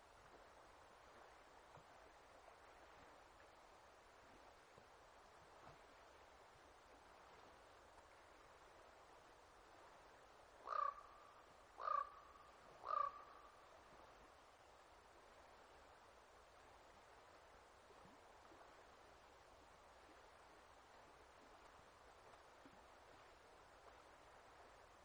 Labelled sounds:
Northern Raven (Corvus corax)
- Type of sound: call